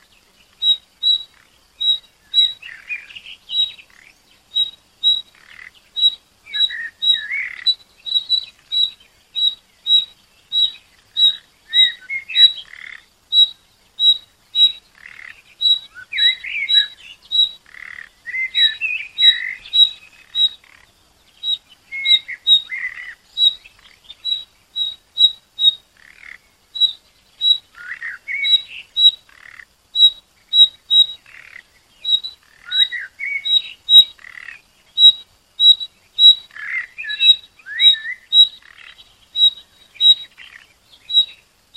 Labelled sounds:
Common Nightingale (Luscinia megarhynchos)
- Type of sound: call